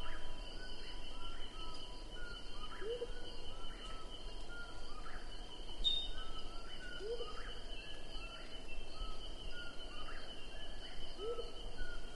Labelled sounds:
Amazonian Motmot (Momotus momota)
- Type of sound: song